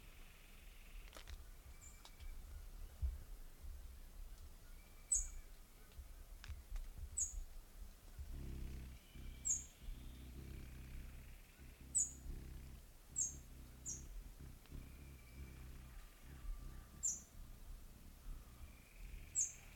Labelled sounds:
Purple Honeycreeper (Cyanerpes caeruleus)